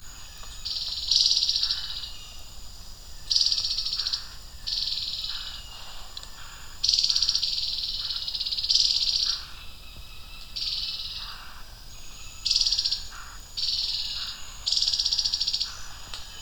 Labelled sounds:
Grey-bellied Antbird (Ammonastes pelzelni)
- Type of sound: call
- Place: Moises trail, Sao Gabriel da Cachoeira, Amazonas, Brazil
- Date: 2006-07-23 08:30
- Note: ID certainty 100%. (Archiv. tape 393 side B track 24 seq. B)